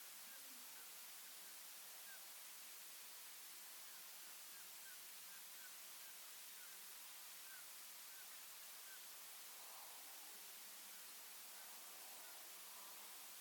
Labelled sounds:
Common Scoter (Melanitta nigra)
- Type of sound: nocturnal flight call
- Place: North Leigh, Oxfordshire, United Kingdom
- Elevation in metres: 140
- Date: 2020-04-26 23:30
- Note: Rather weak calls but unmistakable as Common Scoter ... ?